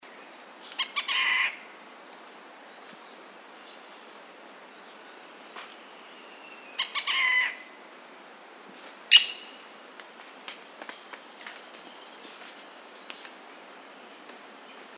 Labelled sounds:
Squirrel Cuckoo (Piaya cayana)
- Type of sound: call
- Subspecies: nigricrissa
- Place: Milpe, Pichincha, Ecuador
- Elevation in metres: 1150
- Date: 2008-02-09 09:45